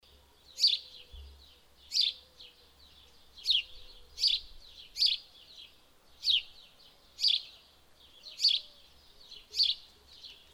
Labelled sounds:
Italian Sparrow (Passer italiae)
- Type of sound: song
- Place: San Michele e Grato, Carmagnola (Turin), Italy
- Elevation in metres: 238
- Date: 2009-05-10 19:50